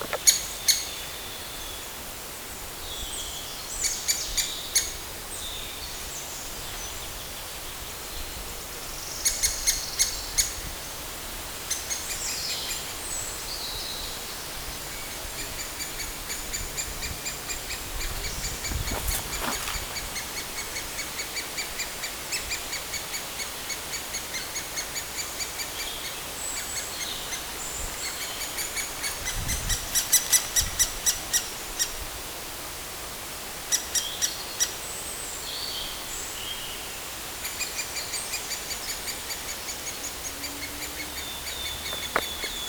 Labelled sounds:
Great Spotted Woodpecker (Dendrocopos major)
- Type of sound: alarm call
- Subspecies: major
- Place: L'vivs'ka city council (near Vynnyky), Lviv Oblast, Ukraine
- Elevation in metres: 360
- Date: 2017-06-21 12:00
- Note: Presumably calls of a young bird still in or just outside nest